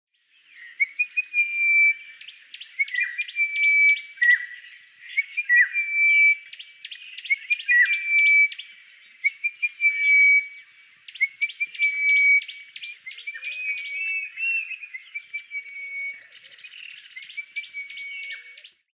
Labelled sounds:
Orange-breasted Bushshrike (Chlorophoneus sulfureopectus)
- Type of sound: song
- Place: Punda Maria area, Kruger National Park, Limpopo, South Africa
- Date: 2013-02-07 06:00